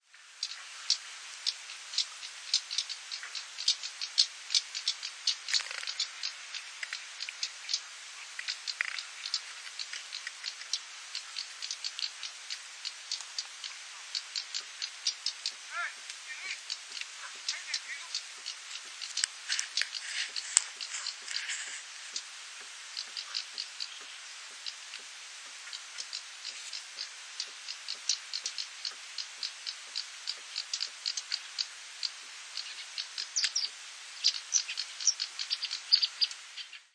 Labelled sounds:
Black-browed Reed Warbler (Acrocephalus bistrigiceps)
- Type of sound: call
- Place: Minjiang Estuary, Fuzhou, Fujian, China
- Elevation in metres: 0
- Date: 2012-05-06 09:30